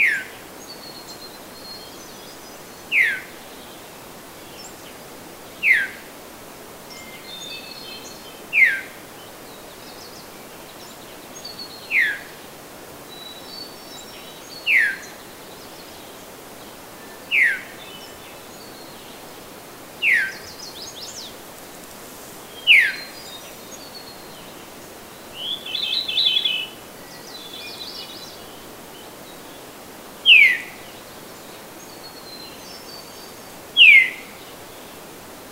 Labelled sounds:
Veery (Catharus fuscescens)